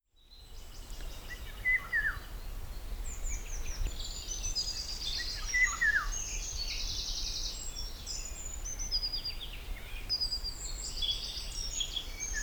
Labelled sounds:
Eurasian Golden Oriole (Oriolus oriolus)
- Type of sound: song
- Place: San Marco dei Cavoti, Provincia di Benevento, Campania, Italy
- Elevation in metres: 700
- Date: 2016-04-30 07:00